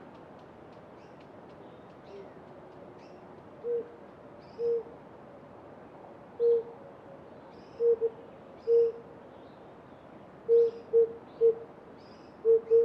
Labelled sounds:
Tambourine Dove (Turtur tympanistria)
- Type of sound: call
- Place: Port Alfred, Western District, Eastern Cape, South Africa
- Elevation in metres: 120
- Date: 2019-08-10 10:00
- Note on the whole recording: Bird calling repeatedly from a tree in a forest overlooking a small stream on a warm, calm morning in late winter